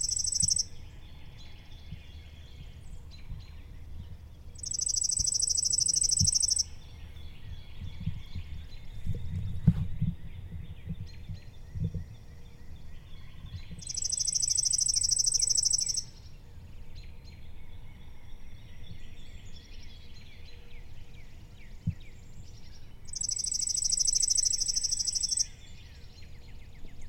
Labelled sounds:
Chipping Sparrow (Spizella passerina)
- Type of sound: song